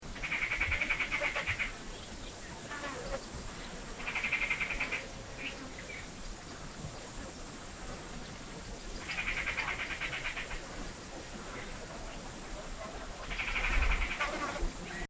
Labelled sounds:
Rufous Treepie (Dendrocitta vagabunda)
- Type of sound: call
- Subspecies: behni
- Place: Pabe Ghat, Pune, Maharashtra, India
- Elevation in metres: 950
- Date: 2014-09-23 11:00
- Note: This, XC207021 and XC207023 recordings show the variety in the calls of this corvid. They were all given by the same individual within few minutes of each other